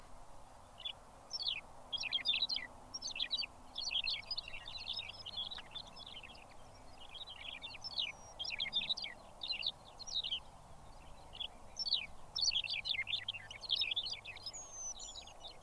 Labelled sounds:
Thick-billed Longspur (Rhynchophanes mccownii)
- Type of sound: aerial displays
- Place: Pawnee National Grassland, Colorado, United States
- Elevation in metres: 1505
- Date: 2007-06-10 08:02